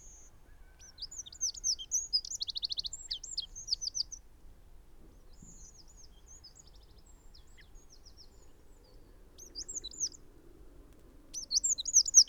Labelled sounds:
Eurasian Wren (Troglodytes troglodytes)
- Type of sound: song